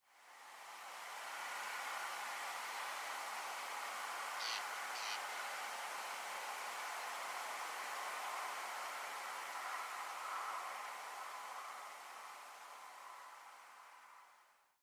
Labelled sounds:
Corn Crake (Crex crex)
- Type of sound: nocturnal flight call
- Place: Beijum, Groningen, Groningen, Netherlands
- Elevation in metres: 0
- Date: 2021-06-10 00:30